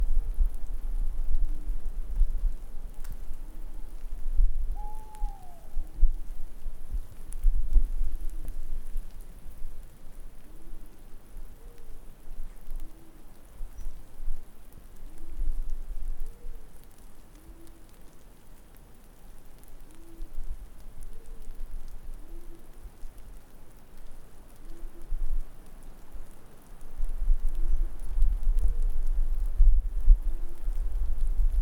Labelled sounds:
Long-eared Owl (Asio otus)
- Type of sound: duet, song
- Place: Labergement-Sainte-Marie, Doubs, Bourgogne-Franche-Comté, France
- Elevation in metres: 850
- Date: 2021-03-16 20:00